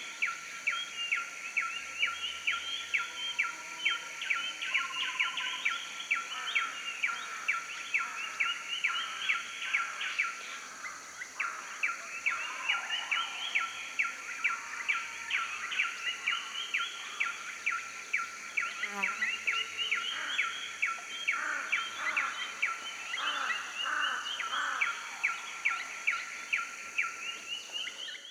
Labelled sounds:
Pin-striped Tit-Babbler (Mixornis gularis)
- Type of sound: song